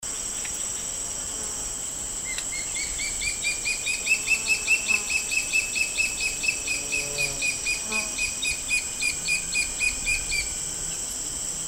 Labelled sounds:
Tiny Hawk (Accipiter superciliosus)
- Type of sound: call
- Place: San Lorenzo, Loreto, Peru
- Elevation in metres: 160
- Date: 2013-06-11 09:00